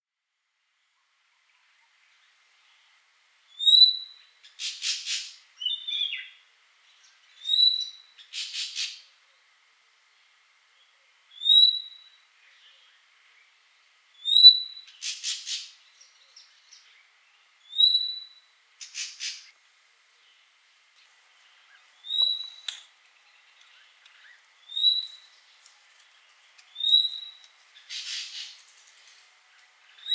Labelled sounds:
White-crowned Robin-Chat (Cossypha albicapillus)
- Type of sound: call
- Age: adult
- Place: Senegambia Hotel Garden, Serrekunda, Gambia
- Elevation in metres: 0
- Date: 2021-11-21 17:01